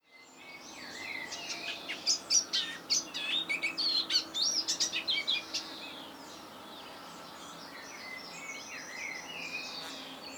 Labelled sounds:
Western Olivaceous Warbler (Iduna opaca)
- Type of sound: song
- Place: Mateur, Bizerte, Tunisia
- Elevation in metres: 0
- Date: 2015-05-12 08:30
- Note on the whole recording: High-pass filtered (1000hz, 6dB)